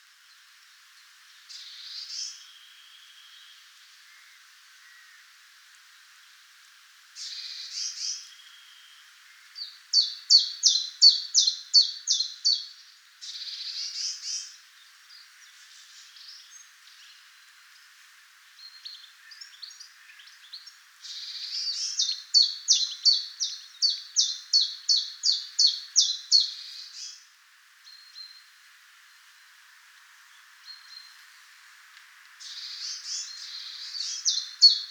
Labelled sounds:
Common Chiffchaff (Phylloscopus collybita)
- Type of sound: song